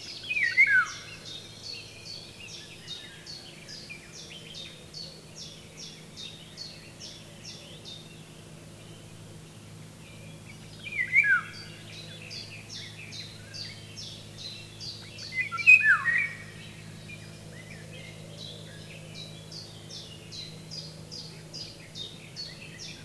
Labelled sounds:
Eurasian Golden Oriole (Oriolus oriolus)